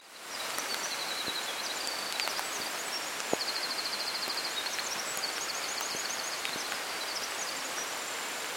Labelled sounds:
Winter Wren (Troglodytes hiemalis)
- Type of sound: song
- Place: Algonquin Highlands, Haliburton County, Ontario, Canada
- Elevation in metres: 400
- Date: 2015-06-12 09:30
- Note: Singing from mixed forest